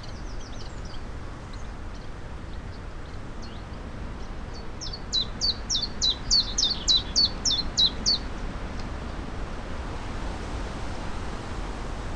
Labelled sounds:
Common Chiffchaff (Phylloscopus collybita)